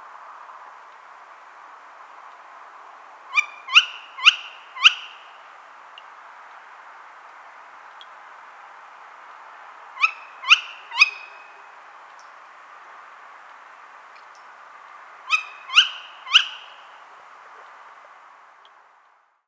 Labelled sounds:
Tawny Owl (Strix aluco)
- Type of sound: call